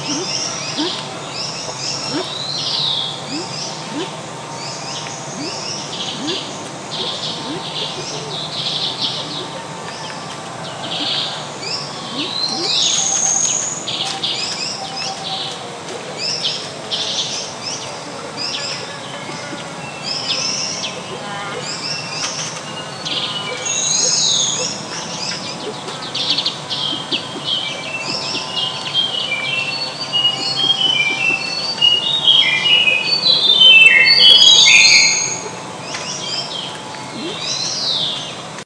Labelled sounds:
Salvadori's Pheasant (Lophura inornata)
- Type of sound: call